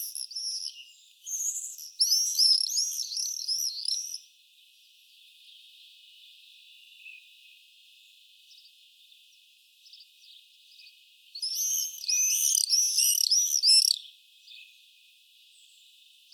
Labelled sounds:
Common Swift (Apus apus)
- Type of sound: flight call